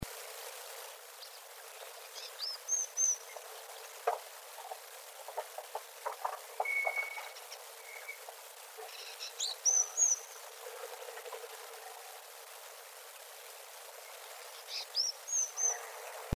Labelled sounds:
African Grey Flycatcher (Melaenornis microrhynchus)
- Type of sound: song
- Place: Ruaha National Park, Iringa, Tanzania
- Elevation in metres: 1000
- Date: 2011-11-01 07:27
- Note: Habitat: dry savannah